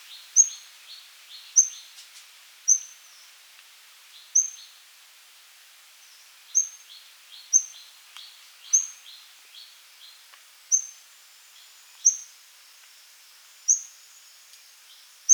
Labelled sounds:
Plain Flowerpecker (Dicaeum minullum)
- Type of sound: song